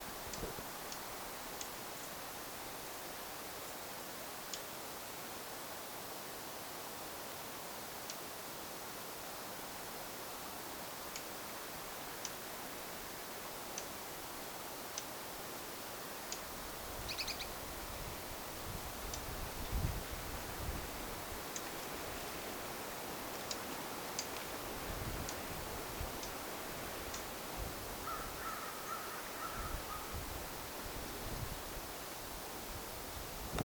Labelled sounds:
Dark-eyed Junco (Junco hyemalis)
- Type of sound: call
- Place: Swift Dam Area, Pondera County, Montana, United States
- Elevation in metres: 1400
- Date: 2017-03-25 16:05